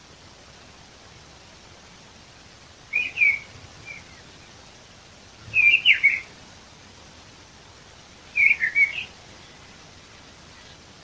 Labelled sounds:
Mistle Thrush (Turdus viscivorus)
- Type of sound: song